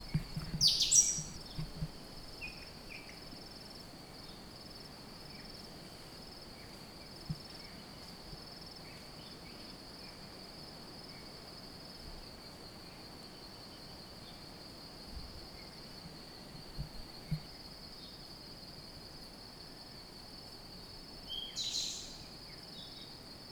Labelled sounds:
Melanesian Thicketbird (Cincloramphus whitneyi)
- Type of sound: alarm call
- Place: Espiritu Santo (near Nokowula), Sanma Province, Vanuatu
- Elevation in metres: 1300
- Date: 2021-08-30 11:35